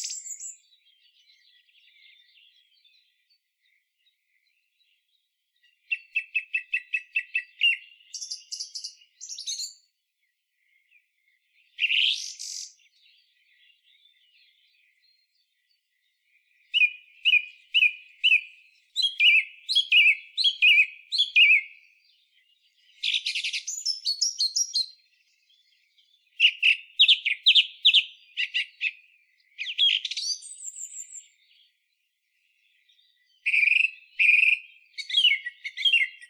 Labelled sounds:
Song Thrush (Turdus philomelos)
- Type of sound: song